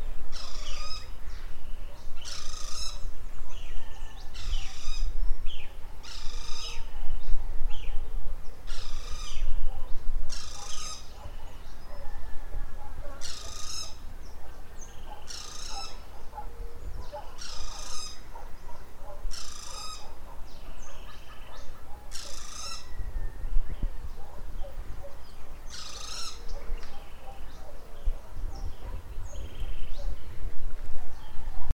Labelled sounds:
Boat-billed Flycatcher (Megarynchus pitangua)